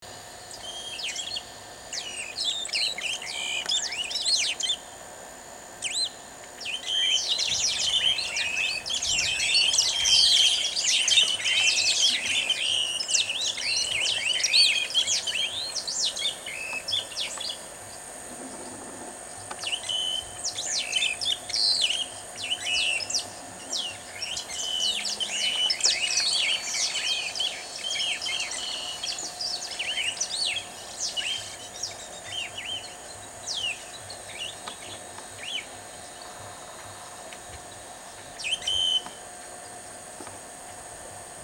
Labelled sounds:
Yellow-rumped Marshbird (Pseudoleistes guirahuro)
- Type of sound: song
- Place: 09001 Coqueiro - São Lourenço do Sul, Rio Grande do Sul, Brazil
- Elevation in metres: 100
- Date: 2006-04-09 13:51
- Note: vários indivíduos vocalizando